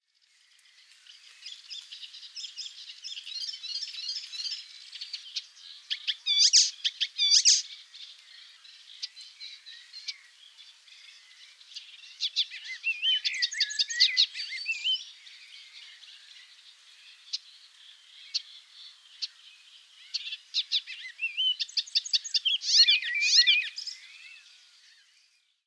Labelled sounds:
Icterine Warbler (Hippolais icterina)
- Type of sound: song
- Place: Groede, Sluis, Zeeland, Netherlands
- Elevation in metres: 0
- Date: 2021-05-13 14:22